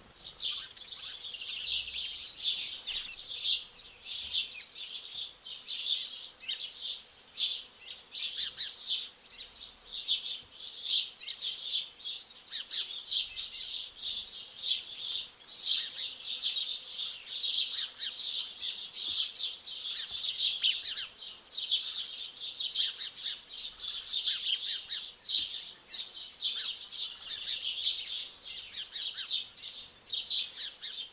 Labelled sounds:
House Sparrow (Passer domesticus)